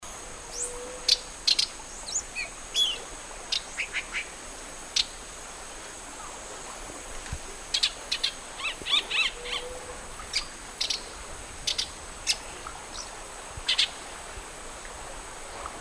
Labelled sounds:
Orange-crowned Oriole (Icterus auricapillus)
- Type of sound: call
- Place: RNA El Paujil, Serrania de las Quinchas, Santander, Colombia
- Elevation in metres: 200
- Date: 2007-11-29 14:39
- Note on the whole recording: Single bird foraging in a Cecropia